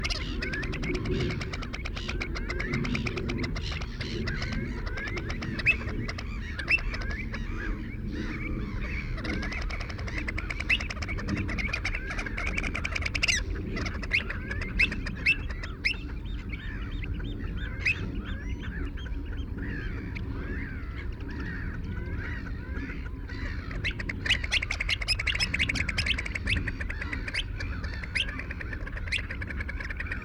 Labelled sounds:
Pied Avocet (Recurvirostra avosetta)
- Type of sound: alarm call, call
- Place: Suffolk Coastal District, Suffolk, England, United Kingdom
- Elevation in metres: 0
- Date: 2000-04-26 09:00